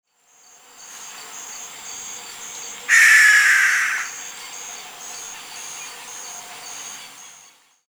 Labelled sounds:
Golden-green Woodpecker (Piculus chrysochloros)
- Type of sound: canto
- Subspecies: paraensis
- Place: Comunidade Menino Jesus, Acara-PA, Pará, Brazil
- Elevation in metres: 30
- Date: 2017-05-19 08:05